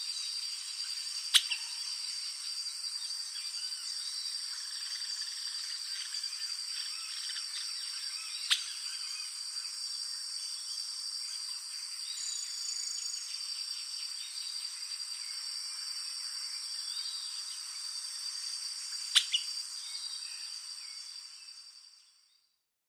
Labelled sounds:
Streaked Flycatcher (Myiodynastes maculatus)
- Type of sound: call
- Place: Reserva Ecológica de Guapi Açu (REGUA), RJ, Brazil
- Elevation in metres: 30
- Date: 2015-11-01 06:35